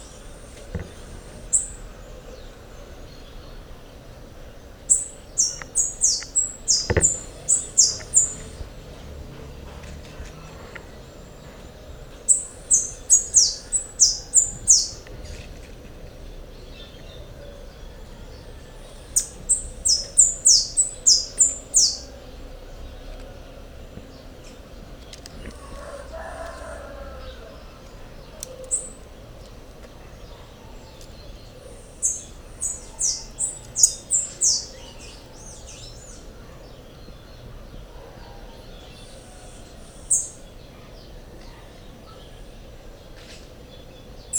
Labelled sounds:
Orange-headed Tanager (Thlypopsis sordida)
- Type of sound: call